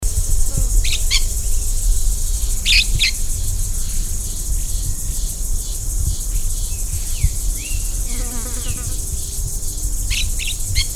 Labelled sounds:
Maroon-bellied Parakeet (Pyrrhura frontalis)
- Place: Puerto Canoas, Iguazú, Misiones, Argentina
- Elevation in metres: 220
- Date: 2005-01-24 11:00